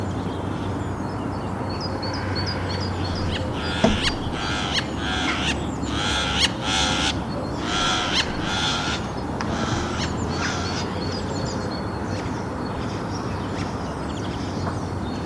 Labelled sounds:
Eurasian Jay (Garrulus glandarius)
- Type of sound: flight call
- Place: Amersfoort, Amersfoort, Utrecht, Netherlands
- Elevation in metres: 30
- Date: 2021-02-21 09:30
- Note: flew low over the garden, calling